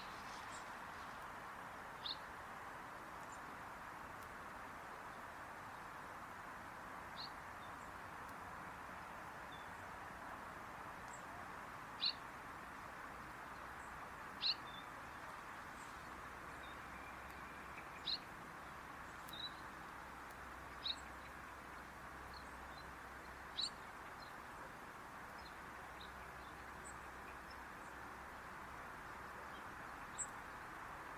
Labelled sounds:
Red-rumped Swallow (Cecropis daurica)
- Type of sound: flight call